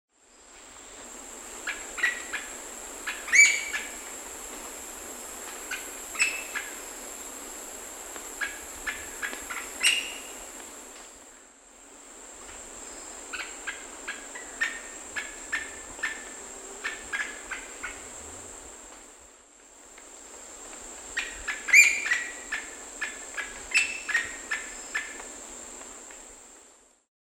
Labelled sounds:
Rufous Piha (Lipaugus unirufus)
- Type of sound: alarm call
- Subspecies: castaneotinctus
- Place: Esmeraldas: Playa de Oro, village and vicinity, Río Santiago, Ecuador
- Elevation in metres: 130
- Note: Moore et al. 2013: Bird Sounds of Ecuador DVD Two intervals shortened